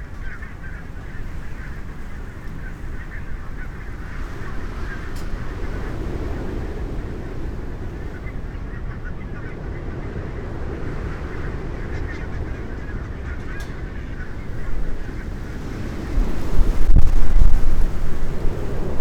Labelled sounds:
Barnacle Goose (Branta leucopsis)